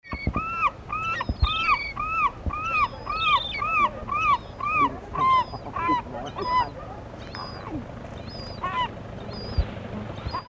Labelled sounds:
Slaty-backed Gull (Larus schistisagus)
- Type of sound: begging call, call
- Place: Tikhoe, Makarovskii, Sakhalin Oblast, Russian Federation
- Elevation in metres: 10
- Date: 2013-09-09 13:30